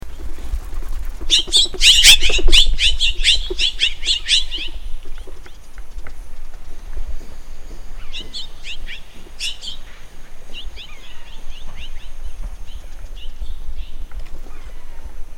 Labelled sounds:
Mexican Jay (Aphelocoma wollweberi)
- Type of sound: call
- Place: Sunny Flat CG, Cave Creek Canyon, Cochise Co., Arizona, United States
- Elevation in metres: 1600
- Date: 2014-01-01 07:28